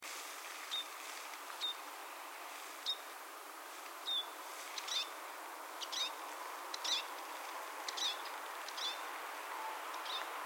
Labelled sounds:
Eurasian Siskin (Spinus spinus)
- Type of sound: flight call
- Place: Mundford, Norfolk, United Kingdom
- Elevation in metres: 20
- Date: 2010-12-07 08:00